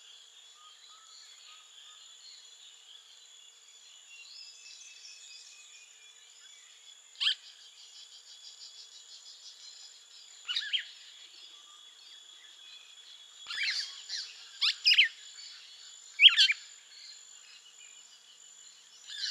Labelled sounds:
Red-crested Cardinal (Paroaria coronata)